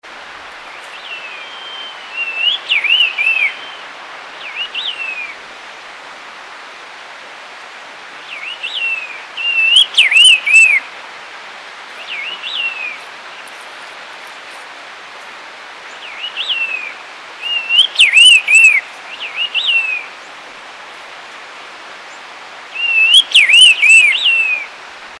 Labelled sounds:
Black-faced Laughingthrush (Trochalopteron affine)
- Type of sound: call, song
- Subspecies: bethelae
- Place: Bhutan Pele La, Bhutan
- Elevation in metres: 3400
- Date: 2012-11-09 10:00